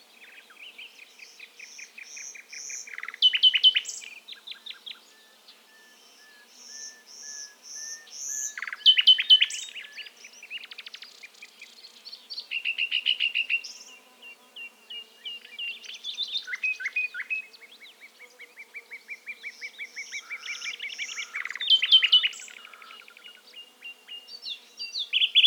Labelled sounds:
Common Nightingale (Luscinia megarhynchos)
- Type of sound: song